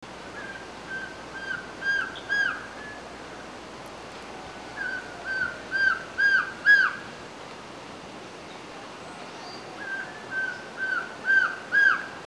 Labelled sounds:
Masked Trogon (Trogon personatus)
- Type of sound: song
- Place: Huiquilla (ACP) - Amazonas, Peru
- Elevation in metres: 2500